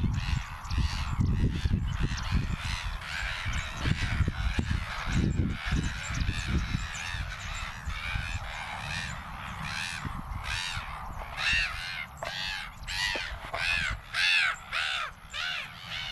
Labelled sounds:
Grey-headed Gull (Chroicocephalus cirrocephalus)
- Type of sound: call